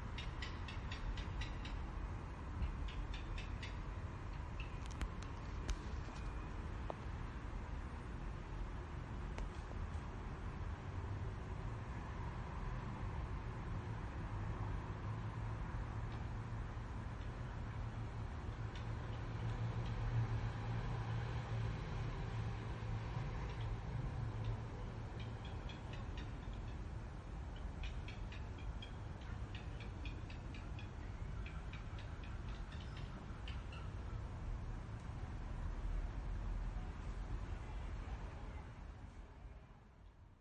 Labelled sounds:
Black-crowned Night Heron (Nycticorax nycticorax)
- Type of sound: drumming